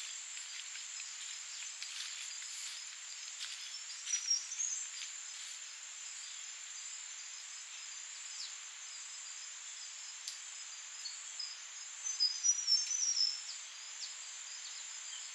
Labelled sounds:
Grey Fantail (Rhipidura albiscapa)
- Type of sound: song